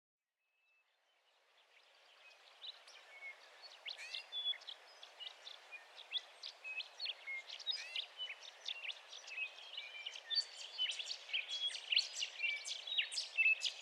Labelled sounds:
Rufous Songlark (Cincloramphus mathewsi)
- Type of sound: song
- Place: White Cliffs, Central Darling Shire Council, New South Wales, Australia
- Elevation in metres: 160
- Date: 2020-08-25 07:30